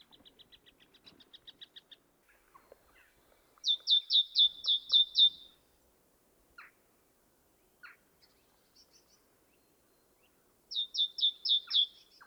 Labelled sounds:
Great Tit (Parus major)
- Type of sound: song